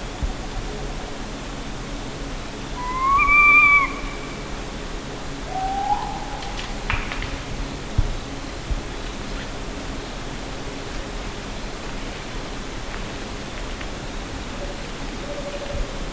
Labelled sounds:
Northern Saw-whet Owl (Aegolius acadicus)
- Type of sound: call